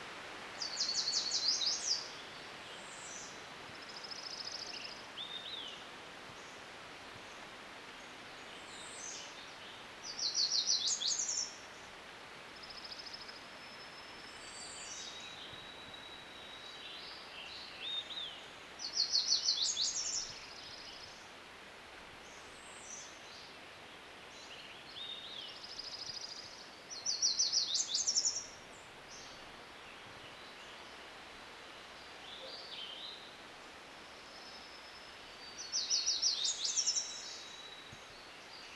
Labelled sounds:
American Yellow Warbler (Setophaga aestiva)
- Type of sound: song